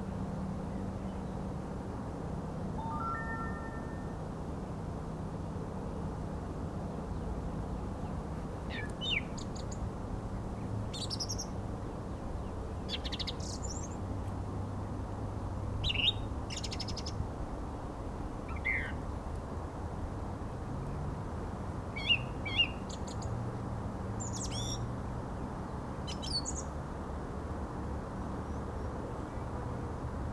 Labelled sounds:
Song Thrush (Turdus philomelos)
- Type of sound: song